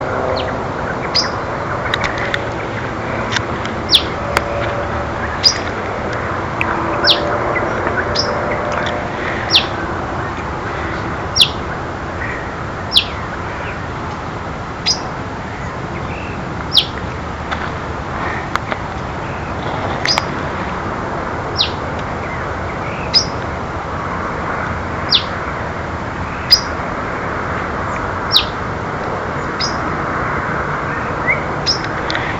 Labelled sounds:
Orinoco Saltator (Saltator orenocensis)
- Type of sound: call, song
- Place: Jiménez, Lara, Venezuela
- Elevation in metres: 700
- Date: 2011-03-18 09:30